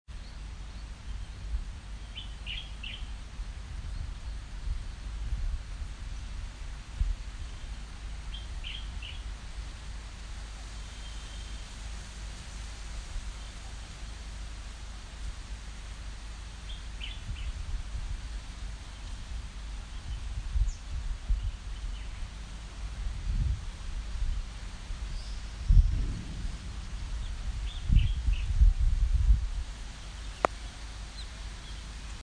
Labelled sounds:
Common Bulbul (Pycnonotus barbatus)
- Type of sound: song
- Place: Kent, Western Area Rural, Western Area, Sierra Leone
- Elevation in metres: 20
- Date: 2018-06-10 10:30
- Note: This is a three-note song, and you hear it four times